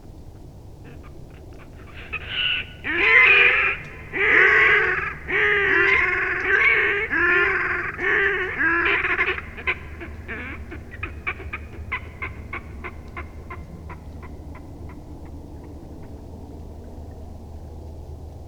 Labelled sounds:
Red-necked Grebe (Podiceps grisegena)
- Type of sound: song
- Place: Österängby, Rimbo, Uppland, Sweden
- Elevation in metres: 30
- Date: 2023-04-16 02:11
- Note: SNR 50dB(ISO/ITU) Obs på Artportalen